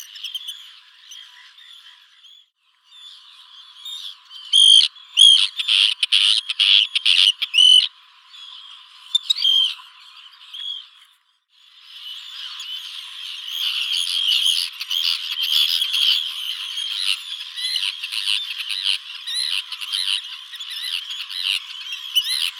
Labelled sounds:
Arctic Tern (Sterna paradisaea)